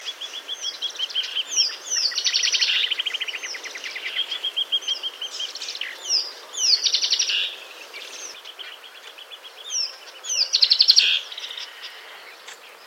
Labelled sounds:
Rattling Cisticola (Cisticola chiniana)
- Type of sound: song
- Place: Ruaha National Park, Iringa, Tanzania
- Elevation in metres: 1000
- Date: 2018-12-31 11:30
- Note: Zoom H5 Telinga MK2